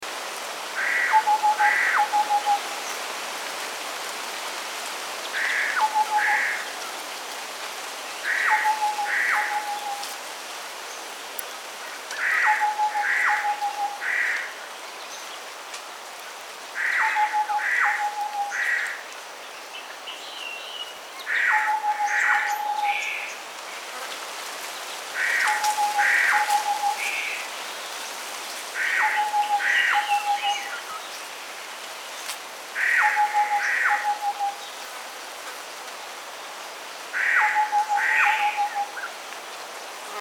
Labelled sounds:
Fülleborn's Boubou (Laniarius fuelleborni)
- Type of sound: duet, song
- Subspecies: fuelleborni
- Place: Malawi, Nyika NP, Acacia stand, Northern Region
- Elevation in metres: 1900
- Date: 2015-11-30 10:28
- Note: Same birds as on XC311912